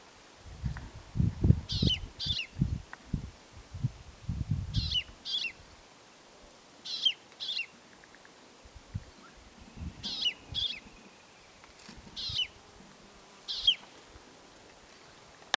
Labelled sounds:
Bronzy Sunbird (Nectarinia kilimensis)
- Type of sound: call
- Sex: male
- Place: Nyanga, Manicaland, Zimbabwe
- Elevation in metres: 2300
- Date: 2015-05-19 11:00
- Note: Calls given by a feeding male